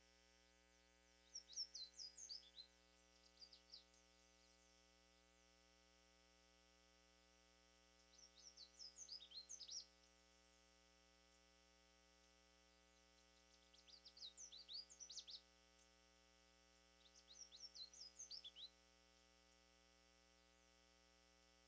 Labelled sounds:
Canada Warbler (Cardellina canadensis)
- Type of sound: song
- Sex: male
- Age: adult
- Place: Peace River Park, Canada
- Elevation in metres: 420
- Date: 1986-07-09 08:30
- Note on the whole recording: High-pass filter 200Hz. Mic in parabola